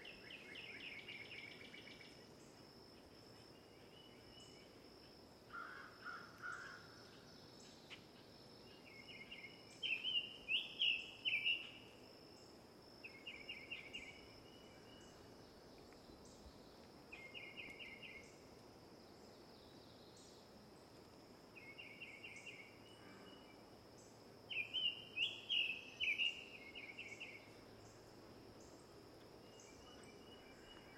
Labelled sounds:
Summer Tanager (Piranga rubra)
- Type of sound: song